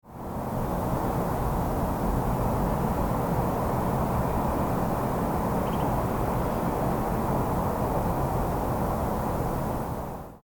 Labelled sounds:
Snow Bunting (Plectrophenax nivalis)
- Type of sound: nocturnal flight call
- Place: Pihlajamäki, Helsinki, Uusimaa, Finland
- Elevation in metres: 40
- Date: 2019-11-20 22:14